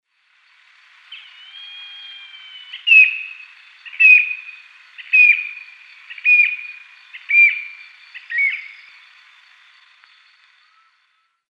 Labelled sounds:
White-throated Woodcreeper (Xiphocolaptes albicollis)
- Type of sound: song
- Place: Santa Rosa, Caaguazu, Paraguay
- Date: 2002-09-07